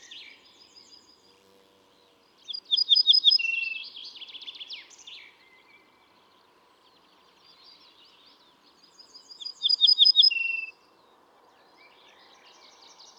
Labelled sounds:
Ortolan Bunting (Emberiza hortulana)
- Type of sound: song